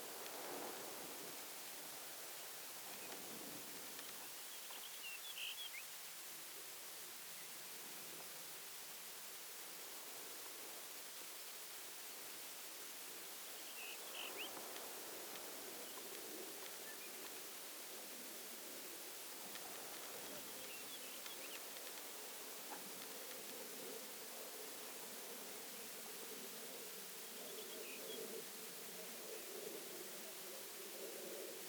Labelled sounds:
Common Rock Thrush (Monticola saxatilis)
- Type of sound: song